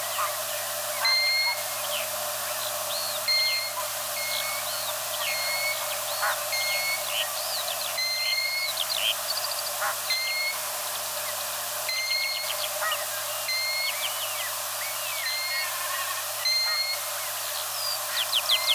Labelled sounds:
Eurasian Skylark (Alauda arvensis)
- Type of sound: song